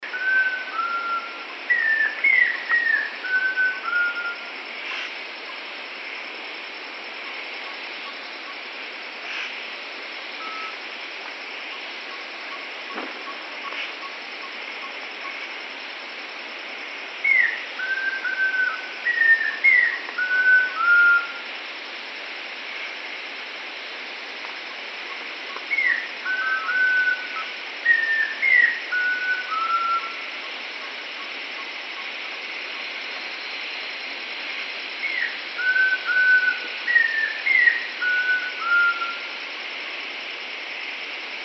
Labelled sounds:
Black-throated Wren-Babbler (Turdinus atrigularis)
- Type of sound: song
- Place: Bakalalan-Bario Rd, Sarawak, Indonesia
- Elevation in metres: 920
- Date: 2014-04-12 10:58